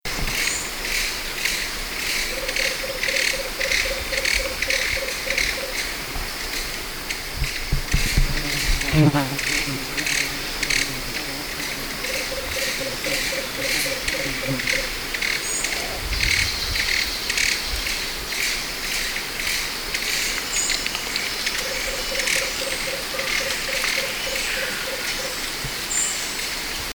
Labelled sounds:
Lemon-throated Barbet (Eubucco richardsoni)
- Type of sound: song
- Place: Extrema, Bolivia
- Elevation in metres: 260
- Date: 2019-08-19 12:14